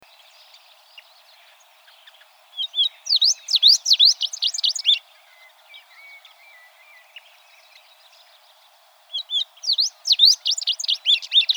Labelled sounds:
Tropeiro Seedeater (Sporophila beltoni)
- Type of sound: song
- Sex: male
- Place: Bom Jesus, Rio Grande do Sul, Brazil
- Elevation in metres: 900
- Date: 2017-11-23 07:00
- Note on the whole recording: Complete song